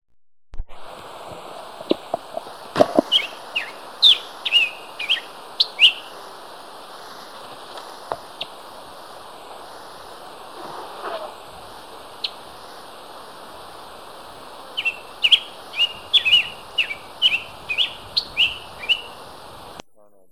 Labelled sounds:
Hepatic Tanager (Piranga hepatica)
- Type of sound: song
- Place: Big Bend NP, along US 385, Brewster Co. TX, United States
- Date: 2002-05-08